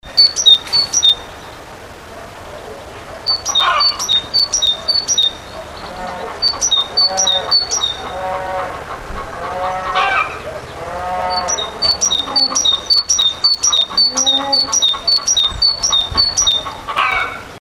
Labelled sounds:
Great Tit (Parus major)
- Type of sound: song
- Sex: male
- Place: Mynbaev, Zhambyl District, Almaty Province, Kazakhstan
- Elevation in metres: 800
- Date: 2009-04-19 12:30
- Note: Record is not edited. The same male